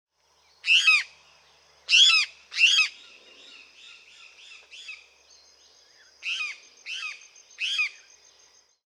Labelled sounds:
Brown Jay (Psilorhinus morio)
- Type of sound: call
- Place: Two tanks road, Chiriqui Grande, Panama
- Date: 2015-03-05 05:30